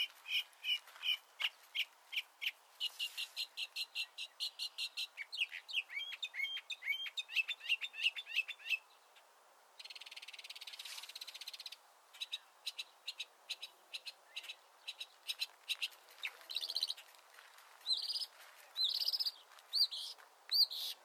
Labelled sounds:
Northern Mockingbird (Mimus polyglottos)